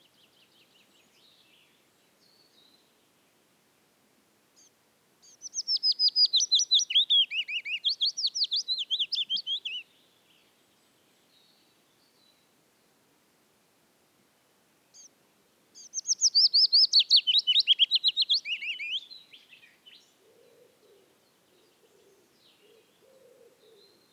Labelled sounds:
Willow Warbler (Phylloscopus trochilus)
- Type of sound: song